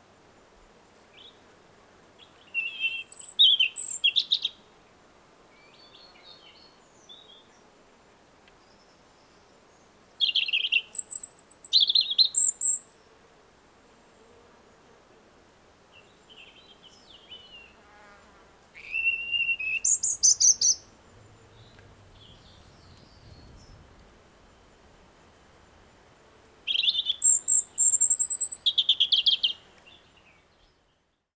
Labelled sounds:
European Robin (Erithacus rubecula)
- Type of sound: song